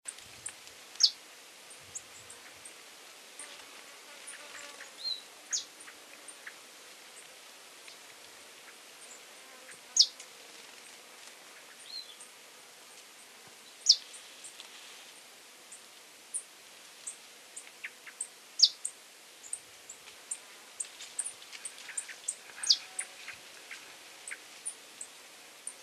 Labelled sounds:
Rufous-collared Sparrow (Zonotrichia capensis)
- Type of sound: call
- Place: La Siberia, Santa Cruz, Bolivia
- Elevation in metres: 3100
- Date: 2021-02-22 13:19
- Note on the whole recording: DCB 827-1d